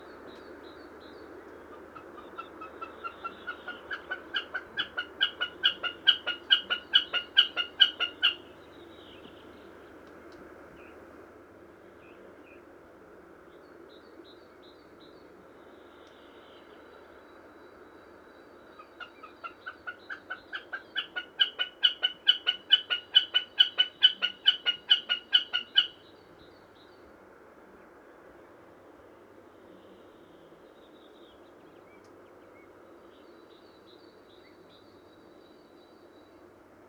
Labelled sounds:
Common Snipe (Gallinago gallinago)
- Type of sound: call, feeding, song
- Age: adult
- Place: Straumsbukta SNI, Norway
- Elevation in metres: 10
- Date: 2020-05-21 07:30
- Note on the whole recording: 5 meters distance in our lawn. MixPre3 II and Telinga Stereo in parabola, extremely high gain due to close distance and powerful birdsound! 32bit float-file in Audition and Audacity